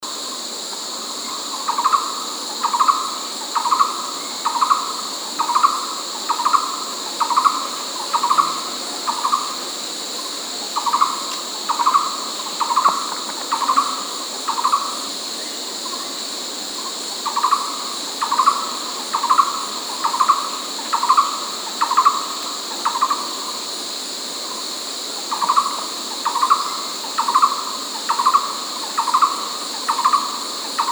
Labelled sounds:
Indochinese Barbet (Psilopogon annamensis)
- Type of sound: song
- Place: east of Ho Tuyen Lam Lake, Dalat Plateau, Lam Ha District, Lâm Đồng, Vietnam
- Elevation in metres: 1500
- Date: 2014-03-04 14:22